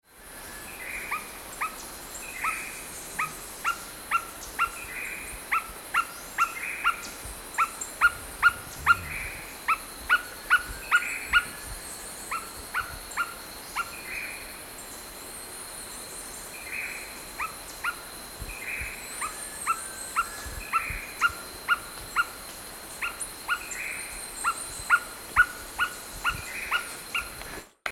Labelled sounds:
Blackish Tapaculo (Scytalopus latrans)
- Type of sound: song
- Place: Parque Natural Chicaque, Cundinamarca, Colombia
- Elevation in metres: 2200
- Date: 2014-02-17 14:30